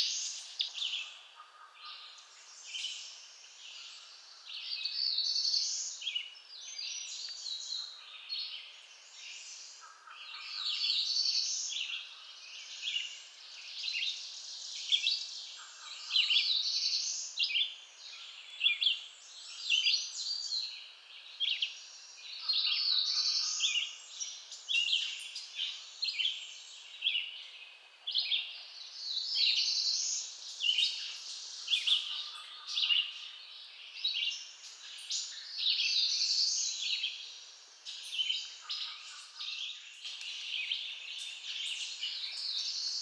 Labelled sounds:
White-eyed Vireo (Vireo griseus)
- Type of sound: song